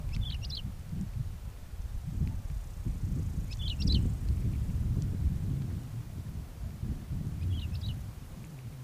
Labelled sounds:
Woodlark (Lullula arborea)
- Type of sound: flight call
- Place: Roccabruna, Provincia di Cuneo, Piemonte, Italy
- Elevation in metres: 1700
- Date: 2017-10-15 09:00